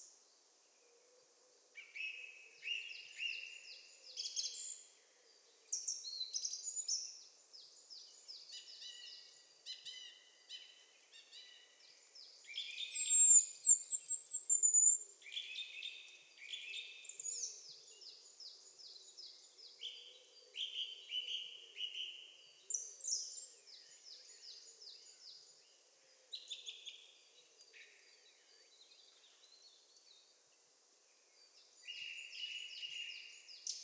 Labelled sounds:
Hazel Grouse (Tetrastes bonasia)
- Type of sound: song